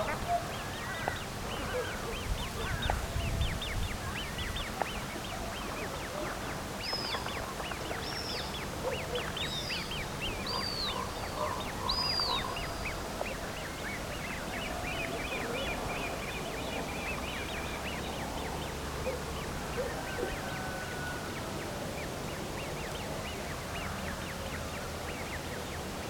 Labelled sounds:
Western Marsh Harrier (Circus aeruginosus)
- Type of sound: begging call